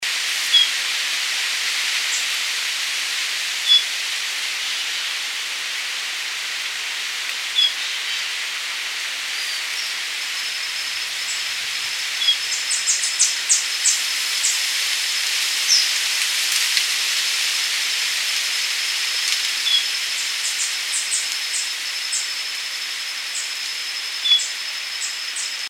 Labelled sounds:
Fiery-capped Manakin (Machaeropterus pyrocephalus)
- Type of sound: call
- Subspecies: pyrocephalus
- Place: Serra dos Carajás, PA, Brazil
- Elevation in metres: 700
- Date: 2006-01-18 09:30